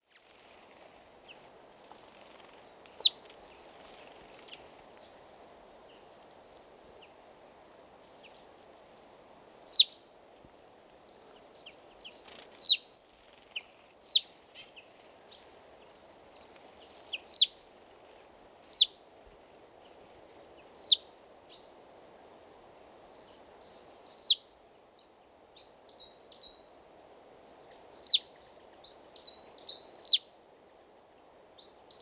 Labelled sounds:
Coal Tit (Periparus ater)
- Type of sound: alarm call
- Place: Pozantı, Adana, Turkey
- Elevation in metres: 1700
- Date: 2020-12-19 15:20
- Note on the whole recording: A little bit of saturation, but still an ok recording... High-pass filtered (1000Hz, 6dB). r-05 + pro-mini